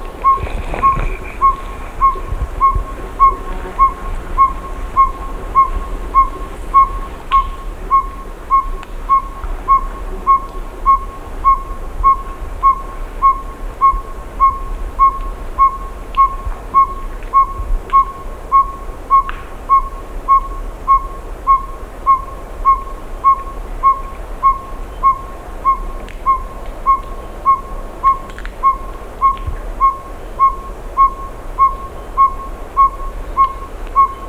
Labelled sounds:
Mountain Pygmy Owl (Glaucidium gnoma)
- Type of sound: song